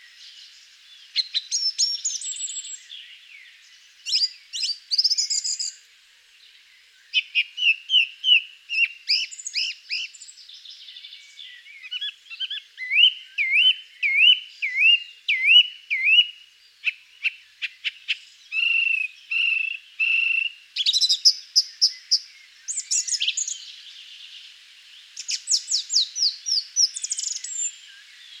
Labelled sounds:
Song Thrush (Turdus philomelos)
- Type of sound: song